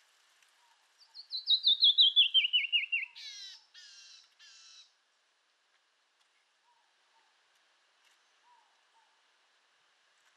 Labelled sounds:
Canyon Wren (Catherpes mexicanus)
- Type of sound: song